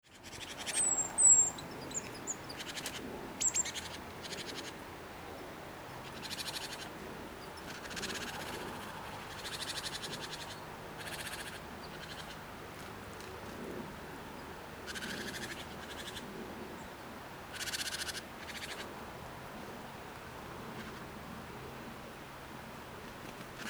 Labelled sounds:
Great Tit (Parus major)
- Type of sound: call
- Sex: female, male
- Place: Naturpark Stromberg-Heuchelberg, Baden-Württemberg, Germany
- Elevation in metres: 280
- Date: 2015-11-24
- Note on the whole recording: Male and female calling at me. Hedge between meadow and orchard. Dusk